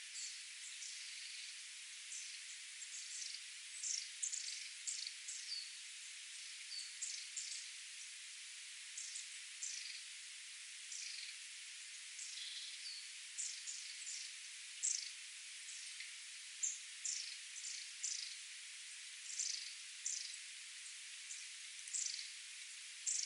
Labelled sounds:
Long-tailed Tit (Aegithalos caudatus)